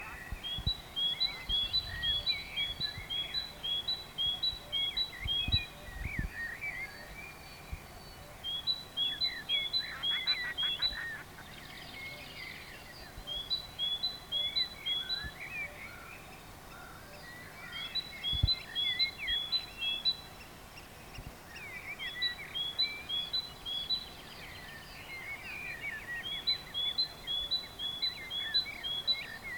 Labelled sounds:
Great Tit (Parus major)
- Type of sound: song
- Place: Falsterbo bird observatory and ringing station, Sweden
- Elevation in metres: 8
- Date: 2010-05-20 04:23